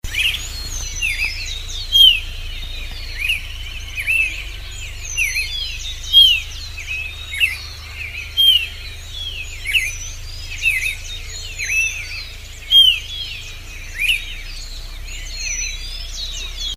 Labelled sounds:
Red-crested Cardinal (Paroaria coronata)
- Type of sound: song
- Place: Sargento Cabral, Chaco, Argentina
- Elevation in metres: 80
- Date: 2016-11-23 05:30
- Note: Dawn song from about 25ft up in a tree in the middle of a farm yard. Amplified with Audacity